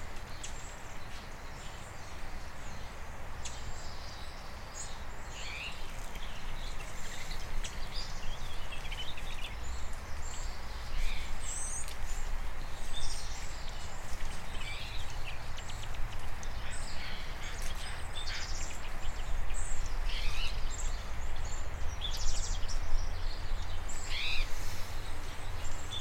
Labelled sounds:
Purple Finch (Haemorhous purpureus)